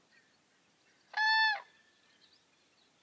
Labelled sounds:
Common Crane (Grus grus)
- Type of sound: call
- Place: Lawki Swamp, Biebrza NP, Gm. Trzcianne, moniecki, podlaskie, Poland
- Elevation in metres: 100
- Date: 2020-05-20 05:50